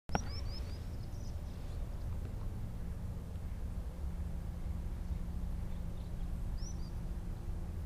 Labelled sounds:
Common Sandpiper (Actitis hypoleucos)
- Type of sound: flight call
- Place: Oder-Spree (near Spreenhagen), Brandenburg, Germany
- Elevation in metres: 40
- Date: 2014-08-10 06:47